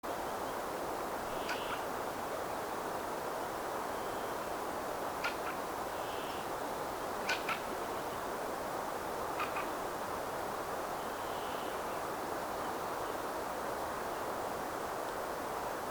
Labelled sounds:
Fieldfare (Turdus pilaris)
- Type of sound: call
- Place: Momskiy Natsional'nyy Ulus, Sakha Republic, Russian Federation
- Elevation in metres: 420
- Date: 2021-06-17 04:30